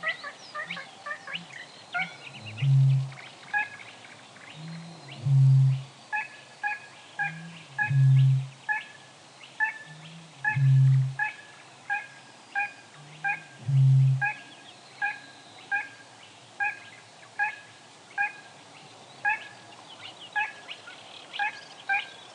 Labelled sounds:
Little Crake (Zapornia parva)
- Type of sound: song